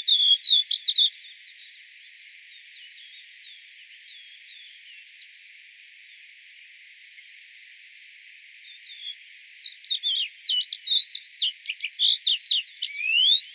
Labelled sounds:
Crested Lark (Galerida cristata)
- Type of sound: song